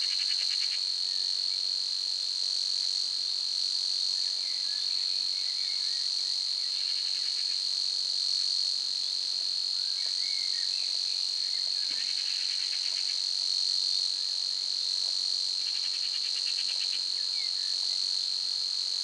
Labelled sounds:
Savi's Warbler (Locustella luscinioides)